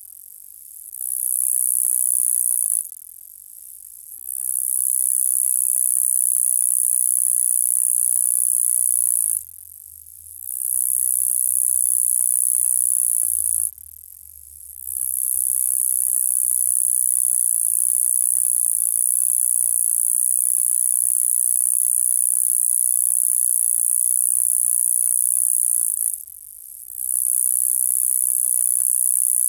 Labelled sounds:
Heath Bushcricket (Gampsocleis glabra)
- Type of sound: calling song